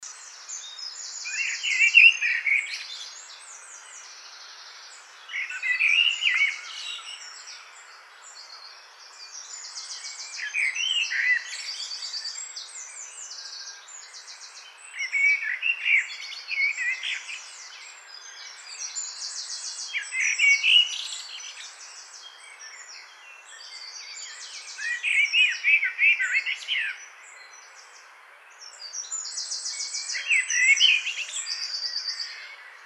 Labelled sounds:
Common Blackbird (Turdus merula)
- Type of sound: song
- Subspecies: merula
- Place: Eldred Ave, Brighton and Hove, England, United Kingdom
- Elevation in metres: 50
- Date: 2020-04-08 06:34